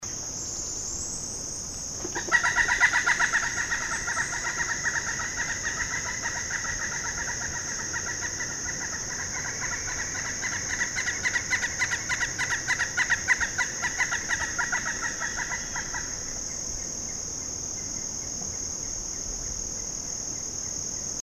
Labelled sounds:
Pileated Woodpecker (Dryocopus pileatus)
- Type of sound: call
- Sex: female
- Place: Huntingdon Valley, PA, United States
- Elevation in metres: 50
- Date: 2018-09-07 07:15
- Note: interaction with second bird